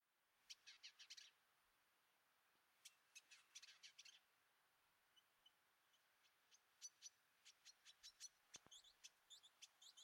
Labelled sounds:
Village Indigobird (Vidua chalybeata)
- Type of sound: song
- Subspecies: chalybeata
- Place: Mbao, Louga, Senegal
- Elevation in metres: 10
- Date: 2015-06-20 15:00